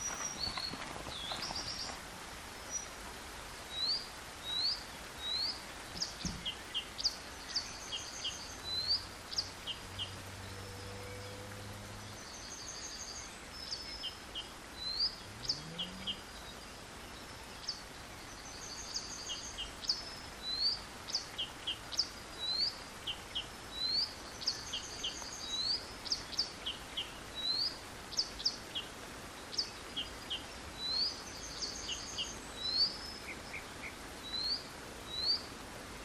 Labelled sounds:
Blyth's Reed Warbler (Acrocephalus dumetorum)
- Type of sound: song
- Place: Region Hannover (near Langenhagen), Niedersachsen, Germany
- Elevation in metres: 50
- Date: 2021-06-20 04:44
- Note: Tascam DR-05X – recording modified due to approaching thunderstorm with rain already starting. Recorded in grassland/ meadows with tree lines